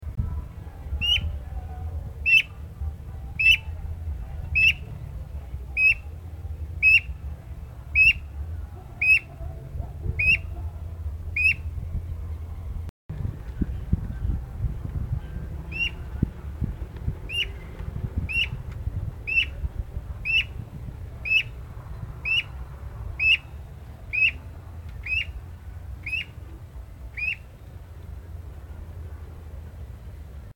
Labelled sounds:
Squirrel Cuckoo (Piaya cayana)
- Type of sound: song
- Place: Pão de Açúcar, Alagoas, Brazil
- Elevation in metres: 90
- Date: 2013-02-03 06:30